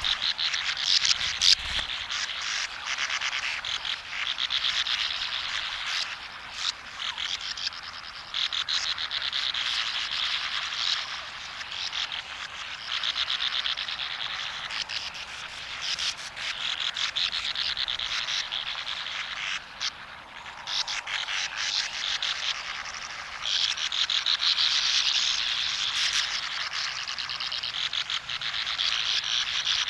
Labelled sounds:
Sand Martin (Riparia riparia)